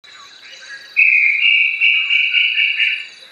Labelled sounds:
Brown Tinamou (Crypturellus obsoletus)
- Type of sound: song
- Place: Foz do Iguaçu, Foz do Iguaçu, Paraná, Brazil
- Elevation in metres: 180
- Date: 2017-09-22 6:22